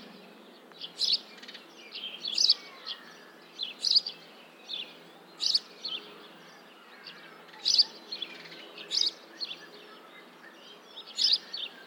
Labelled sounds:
House Sparrow (Passer domesticus)
- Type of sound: song